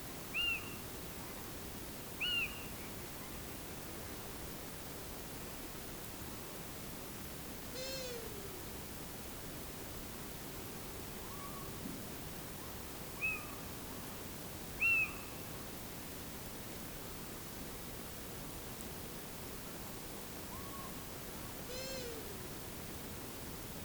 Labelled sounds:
Little Owl (Athene noctua)